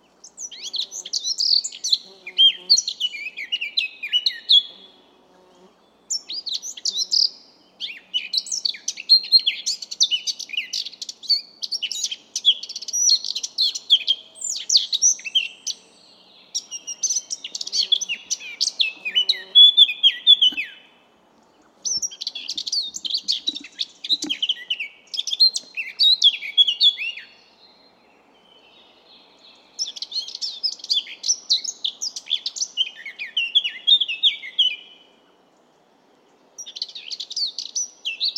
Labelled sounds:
Eurasian Blackcap (Sylvia atricapilla)
- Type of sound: song